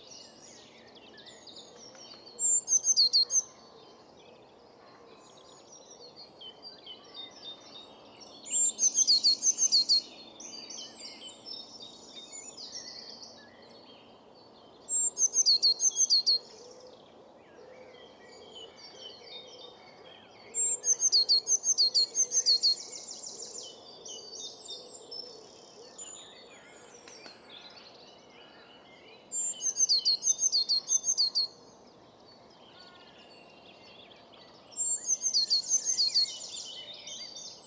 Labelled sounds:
Eurasian Blue Tit (Cyanistes caeruleus)
- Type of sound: song